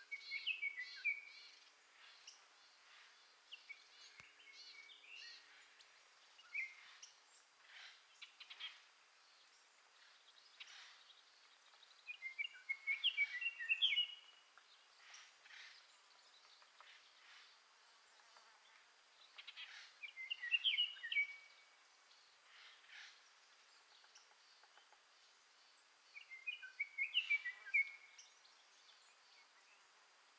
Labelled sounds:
Scott's Oriole (Icterus parisorum)
- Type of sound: song